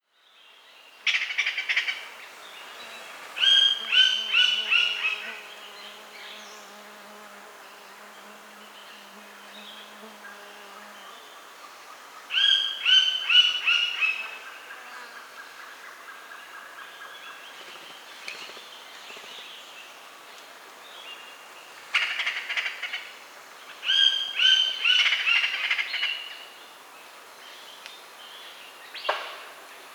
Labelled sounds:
Bay Woodpecker (Blythipicus pyrrhotis)
- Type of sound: call, song
- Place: Thi Nuey Station, Thung Yai Naresuan Wildlife Sanctuary, Thailand
- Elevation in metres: 900
- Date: 2016-12-30 16:28